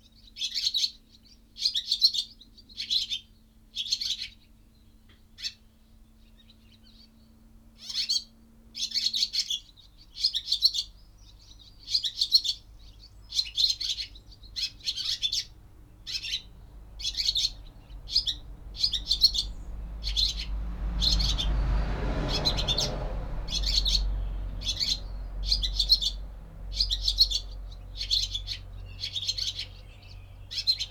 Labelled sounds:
Barn Swallow (Hirundo rustica)
- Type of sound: song